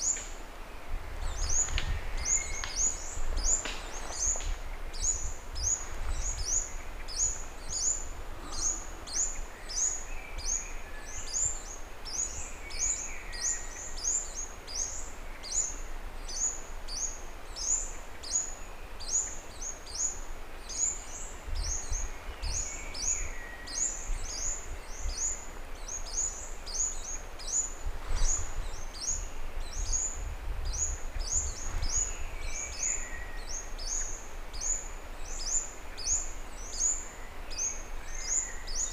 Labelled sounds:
Madeira Firecrest (Regulus madeirensis)
- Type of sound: call